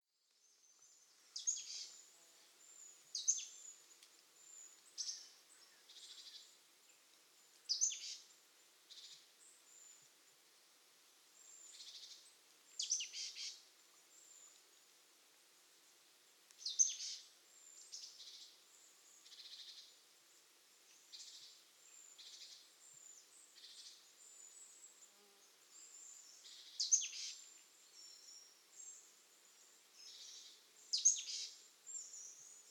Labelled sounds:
Marsh Tit (Poecile palustris)
- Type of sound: call, song
- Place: La Jacetania, Huesca, Aragón, Spain
- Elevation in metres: 1400
- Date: 2020-08-10 10:00